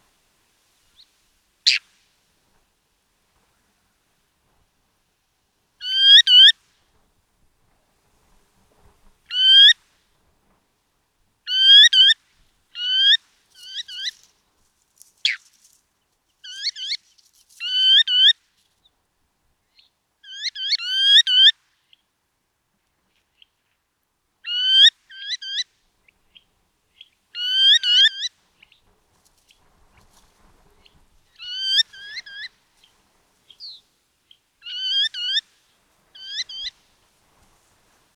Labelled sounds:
Stilt Sandpiper (Calidris himantopus)
- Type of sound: call